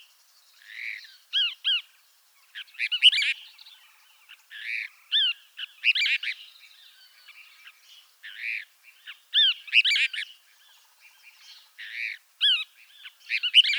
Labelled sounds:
Cassin's Kingbird (Tyrannus vociferans)